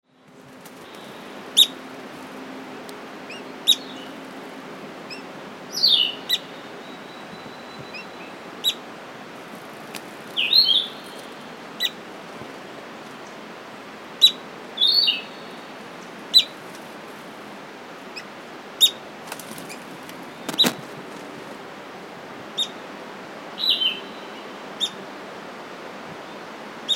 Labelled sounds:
Pale-edged Flycatcher (Myiarchus cephalotes)
- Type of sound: call
- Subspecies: cephalotes
- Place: Parque Nacional Podocarpus, San Francisco, Zamora Chinchipe, Ecuador
- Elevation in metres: 2200
- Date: 2014-12-17 06:00